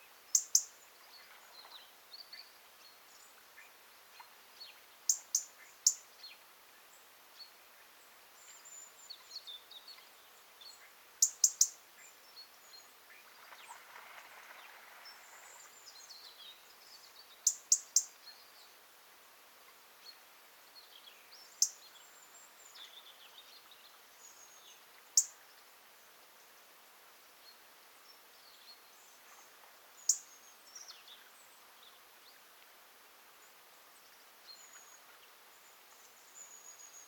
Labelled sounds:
European Robin (Erithacus rubecula)
- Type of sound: call